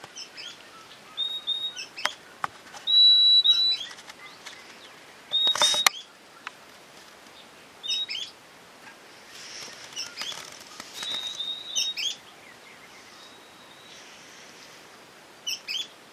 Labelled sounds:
Sooty-fronted Spinetail (Synallaxis frontalis)
- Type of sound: song
- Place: Caiapônia, Goiás, Brazil
- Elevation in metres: 700
- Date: 2011-11-17 06:30